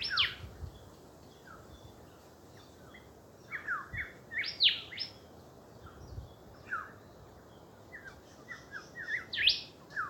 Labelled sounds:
Mangrove Golden Whistler (Pachycephala melanura)
- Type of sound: dawn song